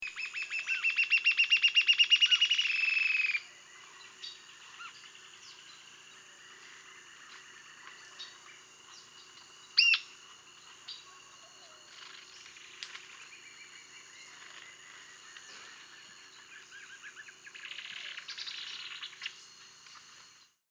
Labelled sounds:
Green-tailed Jacamar (Galbula galbula)
- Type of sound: song
- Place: Colakreek, Para, Suriname
- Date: 2014-03-22 10:00